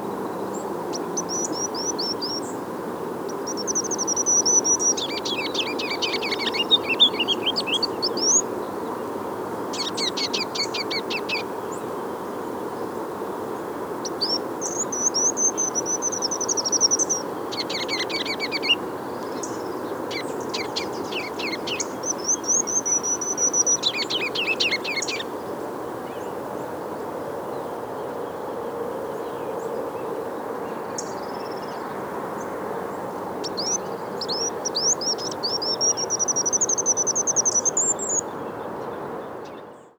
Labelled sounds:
Ruby-crowned Kinglet (Corthylio calendula)